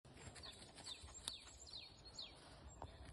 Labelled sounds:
Great Tit (Parus major)
- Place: Forest, Poland
- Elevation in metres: 0
- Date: 2023-03-22 16:00
- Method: in the hand
- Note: It was in the forest, near pond